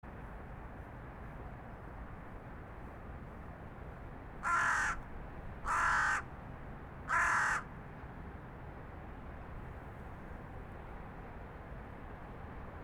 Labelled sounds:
Hooded Crow (Corvus cornix)
- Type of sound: call
- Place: Cheboksary, gorod Cheboksary, Chuvashia, Russian Federation
- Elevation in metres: 150
- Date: 2013-11-12 11:30